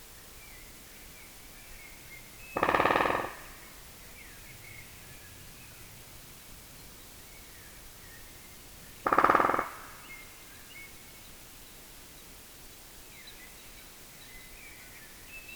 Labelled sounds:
Great Spotted Woodpecker (Dendrocopos major)
- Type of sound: drumming